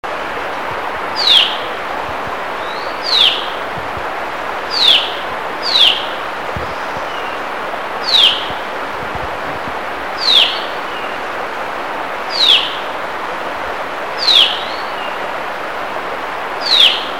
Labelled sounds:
Turquoise Jay (Cyanolyca turcosa)
- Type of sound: call
- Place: Hito Jesus, Cordillera del Condor, Cajamarca, Peru
- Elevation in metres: 2300
- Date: 2006-05-02